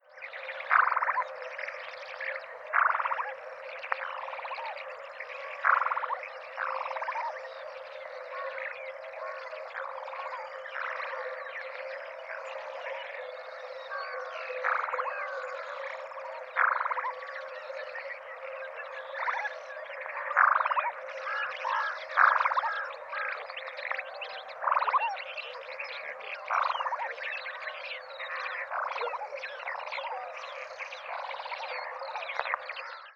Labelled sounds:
Black-bellied Sandgrouse (Pterocles orientalis)
- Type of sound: call, flight call
- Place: Vale Gonçalinho, Castro Verde, Beja, Portugal
- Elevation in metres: 190
- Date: 2020-01-01 08:30